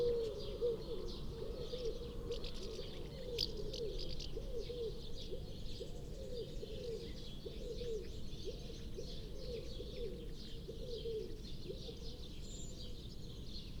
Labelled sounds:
Common House Martin (Delichon urbicum)
- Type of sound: call, flight call
- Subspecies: urbicum
- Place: Ryedale District (near Helperthorpe), North Yorkshire, England, United Kingdom
- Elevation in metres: 80
- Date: 2022-07-20 05:09